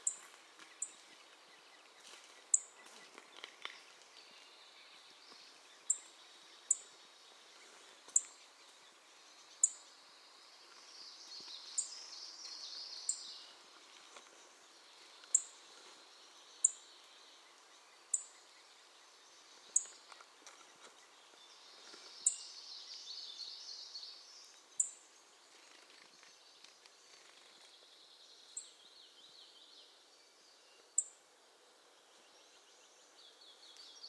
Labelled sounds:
Black-faced Bunting (Emberiza spodocephala)
- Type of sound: call